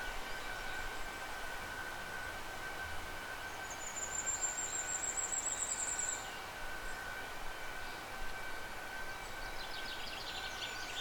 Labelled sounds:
Common Firecrest (Regulus ignicapilla)
- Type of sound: song